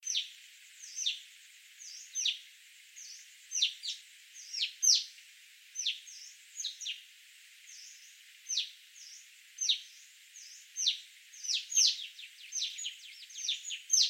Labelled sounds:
Mountain Bulbul (Ixos mcclellandii)
- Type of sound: call
- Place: Mae Wong, Kumpangpet, Thailand
- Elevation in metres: 1300
- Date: 2015-02-14 11:00
- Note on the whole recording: calls from a flock